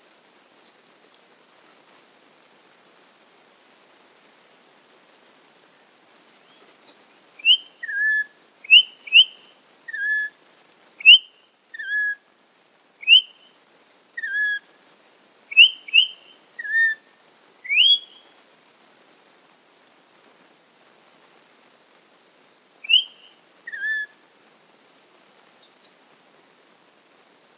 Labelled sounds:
Orange-backed Troupial (Icterus croconotus)